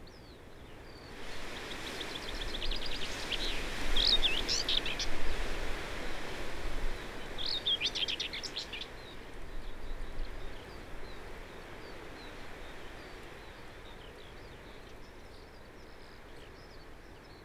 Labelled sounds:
Common Whitethroat (Curruca communis)
- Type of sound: song